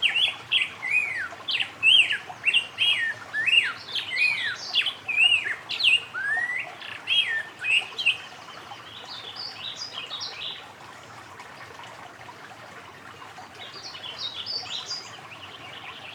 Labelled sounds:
Black-headed Grosbeak (Pheucticus melanocephalus)
- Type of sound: song